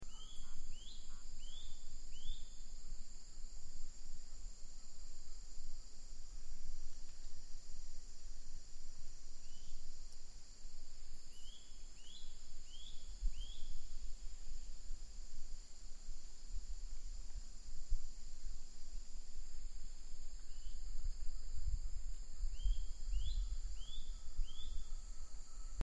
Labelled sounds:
Zimmer's Flatbill (Tolmomyias assimilis)
- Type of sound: song
- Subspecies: obscuriceps
- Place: Ecuador Yachana forest reserve, 17km SE Loreto, Napo Province, Ecuador
- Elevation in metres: 475
- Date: 2009-08-02 08:55